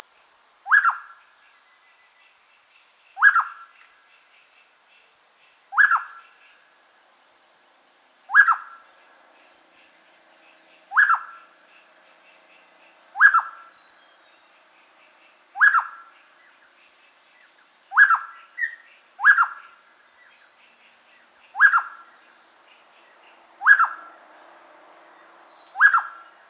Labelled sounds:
Black-necklaced Scimitar Babbler (Erythrogenys erythrocnemis)
- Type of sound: song
- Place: Fanlu Township, Chiayi County, Taiwan Province, Taiwan
- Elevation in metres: 1200
- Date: 2017-03-08 11:30